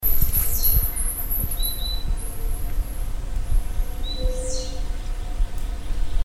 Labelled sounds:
Trinidad Euphonia (Euphonia trinitatis)
- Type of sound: song
- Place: Parque Nacional Natural Macuira, Colombia
- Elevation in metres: 500
- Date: 2005-07-05 08:00